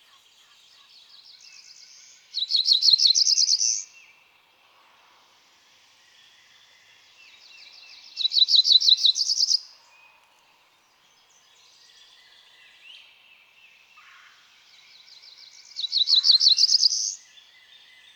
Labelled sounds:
Cerulean Warbler (Setophaga cerulea)